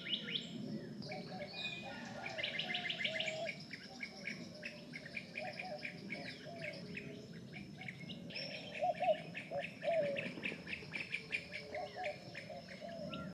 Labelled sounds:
White-winged Dove (Zenaida asiatica)
- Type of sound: interaction wheeze